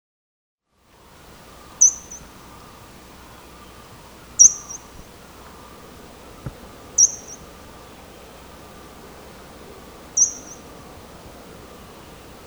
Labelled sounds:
Chestnut-headed Tesia (Cettia castaneocoronata)
- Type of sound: call
- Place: Nagarjun Forest Reserve (near Ichangunarayan), Bagmati, Central Region, Nepal
- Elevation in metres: 2000
- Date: 1990-03-25 08:30